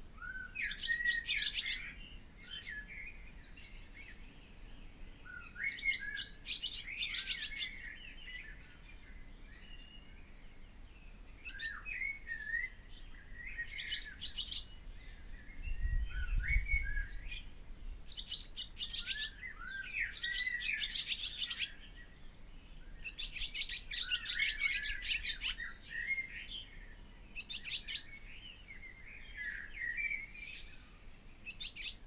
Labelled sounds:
Barn Swallow (Hirundo rustica)
- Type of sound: song